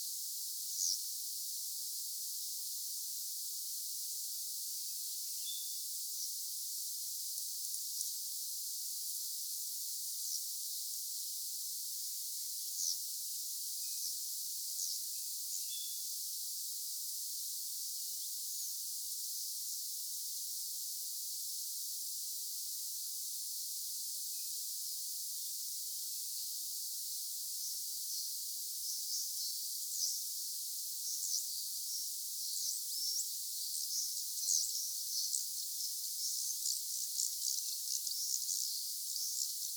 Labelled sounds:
Rock Martin (Ptyonoprogne fuligula)
- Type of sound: call
- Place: Suni camp, Chita Forest, southern Udzungwa Scarp, Tanzania
- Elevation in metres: 1502
- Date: 2019-07-10 17:15
- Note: Volume increase. Two birds chasing each other low over area